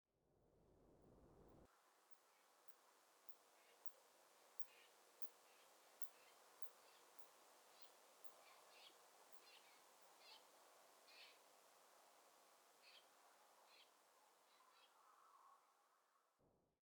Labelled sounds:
Common Snipe (Gallinago gallinago)
- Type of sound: nocturnal flight call
- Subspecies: gallinago
- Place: Great Britain (near Appleton Thorn), Warrington, England, United Kingdom
- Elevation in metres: 70
- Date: 2020-09-22 00:30
- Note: Nocmig: Fade in/out High Pass filter at 1500hz Amplify soung - 16dB Noise Reduction - 10dB Habitat - semi rural, adjacent to farmland Clear night with little wind Sounds like multiple birds in flight